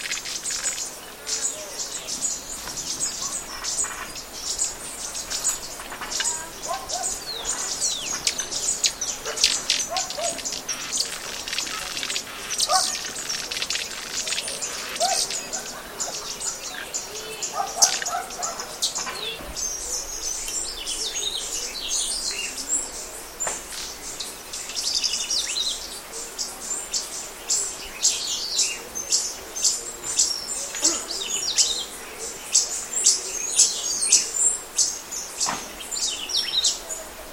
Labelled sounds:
Lesser Violetear (Colibri cyanotus)
- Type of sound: song